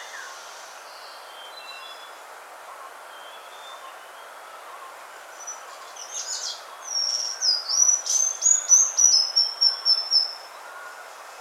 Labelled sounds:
White-gorgeted Flycatcher (Anthipes monileger)
- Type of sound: song